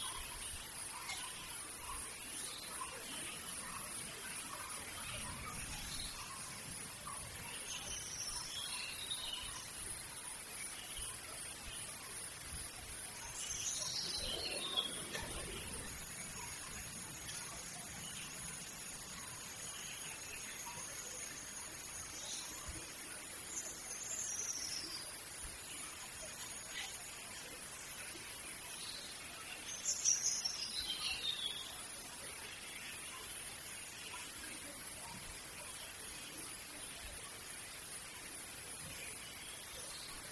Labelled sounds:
Fulvous-chested Jungle Flycatcher (Cyornis olivaceus)
- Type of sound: song